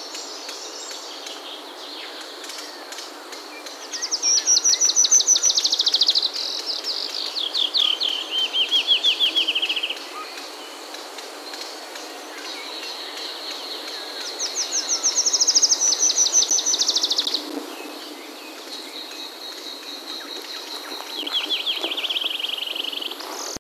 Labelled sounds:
Stripe-throated Jery (Neomixis striatigula)
- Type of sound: song